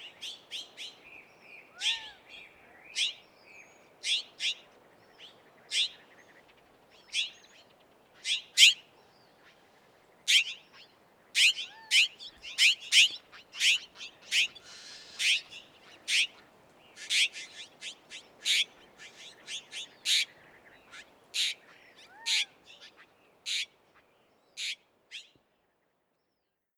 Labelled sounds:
Mexican Jay (Aphelocoma wollweberi)
- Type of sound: call